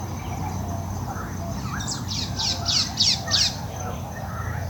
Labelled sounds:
Red-headed Myzomela (Myzomela erythrocephala)
- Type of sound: flight call
- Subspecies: erythrocephala
- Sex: male
- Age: adult
- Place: Charles Darwin University, Darwin Municipality, Northern Territory, Australia
- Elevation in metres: 10
- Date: 2021-05-04 18:14
- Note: call often made by male crossing open space